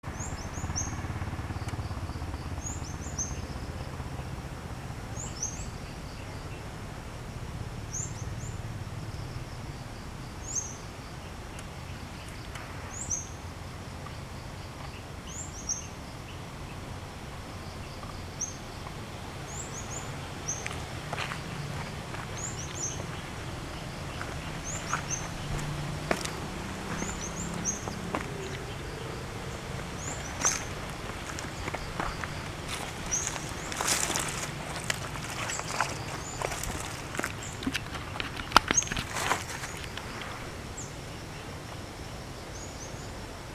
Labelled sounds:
Pygmy Flowerpecker (Dicaeum pygmaeum)
- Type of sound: call
- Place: Puerto Galera, Oriental Mindoro, MIMAROPA, Philippines
- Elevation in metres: 340
- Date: 2016-10-23 08:00